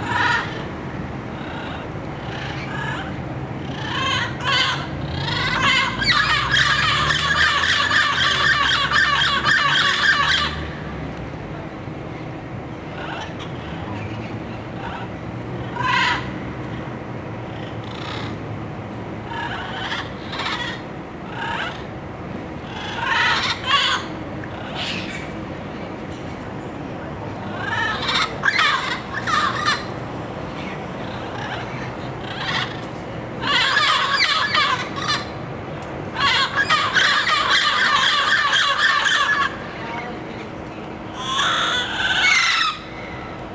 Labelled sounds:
Yellow-headed Amazon (Amazona oratrix)
- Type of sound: call